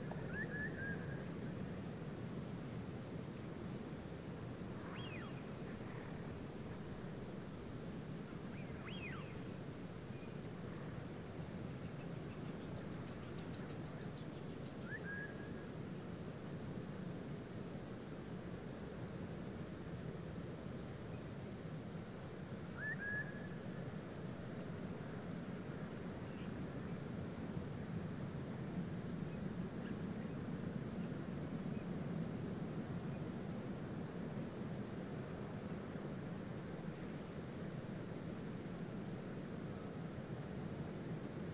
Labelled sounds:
Redwing (Turdus iliacus)
- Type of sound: nocturnal flight call